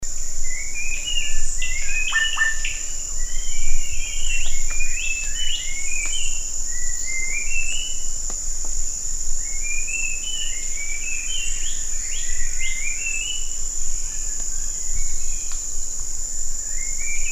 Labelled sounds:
Sulawesi Babbler (Pellorneum celebense)
- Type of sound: duet, song
- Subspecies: togianense
- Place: Pulau Batudaka, Togian Islands, nr Unauna, Indonesia
- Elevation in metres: 80
- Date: 2011-06-21 06:20